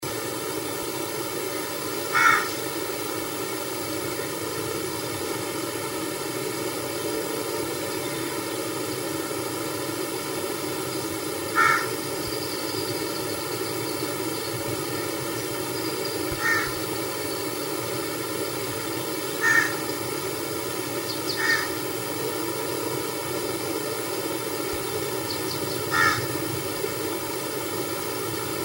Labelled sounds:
House Crow (Corvus splendens)
- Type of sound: call
- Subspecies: splendens
- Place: Mombasa, Kenya
- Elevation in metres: 2
- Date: 1997-08-30
- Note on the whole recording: Early morning from the balcony of our hotel quite common in urban settings. Video grab